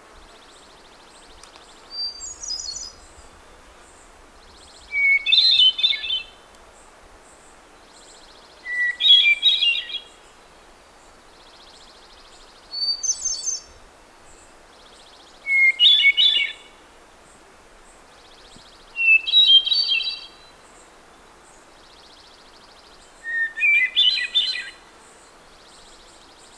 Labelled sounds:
Hermit Thrush (Catharus guttatus)
- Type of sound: song